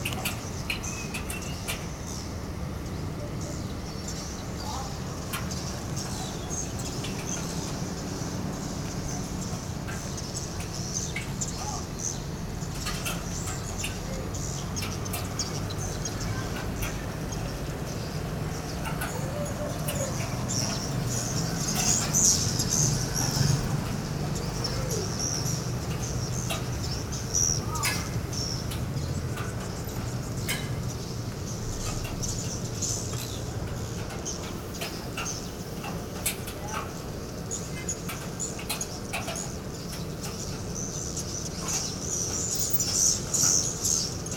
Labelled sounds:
Germain's Swiftlet (Aerodramus germani)
- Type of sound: call
- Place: Mersing, Johor, Malaysia
- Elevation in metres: 5
- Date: 2018-06-03 17:30